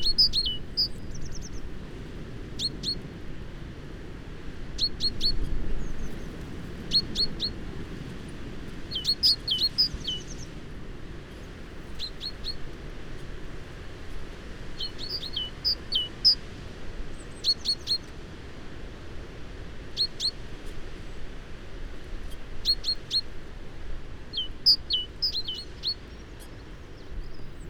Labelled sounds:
Great Tit (Parus major)
- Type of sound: song